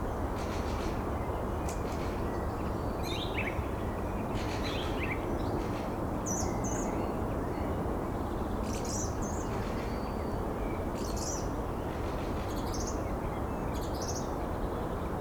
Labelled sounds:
Song Thrush (Turdus philomelos)
- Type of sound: song